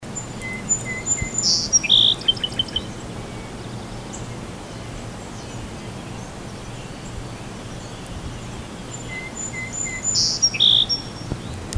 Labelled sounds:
Song Sparrow (Melospiza melodia)
- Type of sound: song
- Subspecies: melodia
- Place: Knoxville, Tennessee, United States
- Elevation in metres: 100
- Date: 2009-03-18